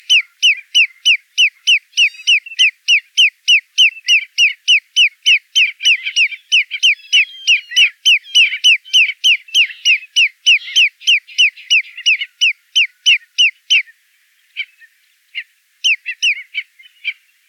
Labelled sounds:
Lesser Yellowlegs (Tringa flavipes)
- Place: Lampa (near Batuco), Chacabuco, Región Metropolitana, Chile
- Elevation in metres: 480
- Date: 2023-02-23 08:30